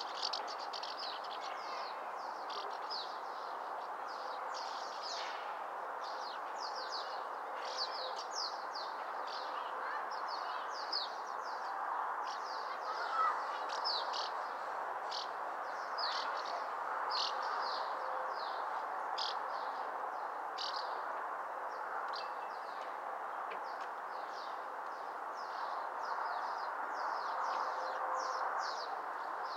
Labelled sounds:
Common House Martin (Delichon urbicum)
- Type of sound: flight call